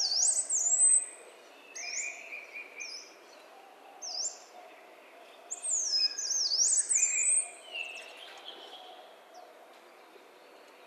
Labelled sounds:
Yellow-browed Warbler (Phylloscopus inornatus)